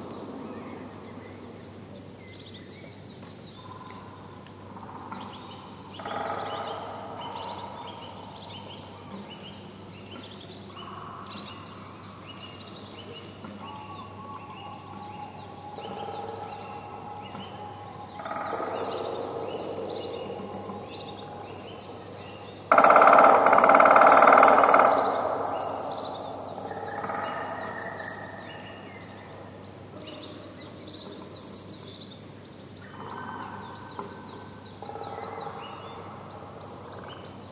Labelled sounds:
Black Woodpecker (Dryocopus martius)
- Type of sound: drumming